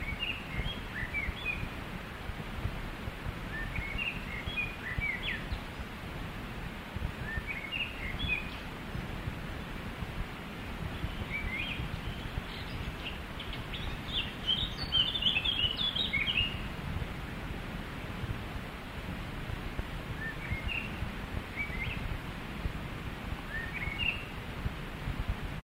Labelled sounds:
Eurasian Blackcap (Sylvia atricapilla)